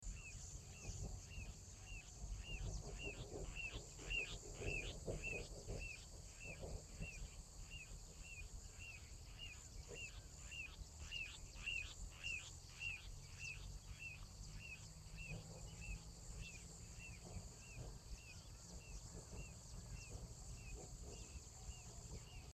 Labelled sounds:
Little Ringed Plover (Charadrius dubius)
- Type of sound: alarm call, flight call
- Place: Hattisar, Chitwan, Nepal
- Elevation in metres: 190
- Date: 2015-11-27 08:00
- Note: Saw 2 birds one took flight and circled hence the doppler effect